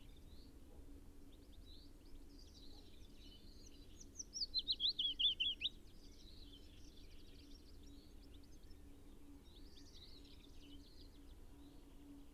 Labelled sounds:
Willow Warbler (Phylloscopus trochilus)
- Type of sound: song